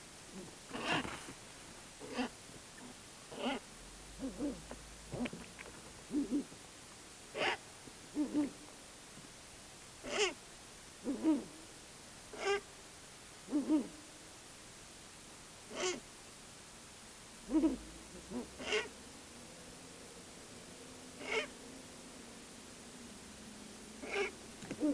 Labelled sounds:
Ural Owl (Strix uralensis)